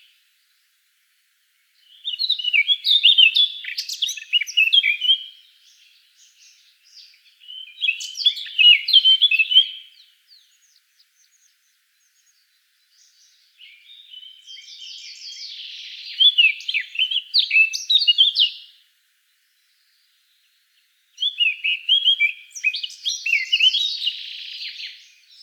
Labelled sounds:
Eurasian Blackcap (Sylvia atricapilla)
- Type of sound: song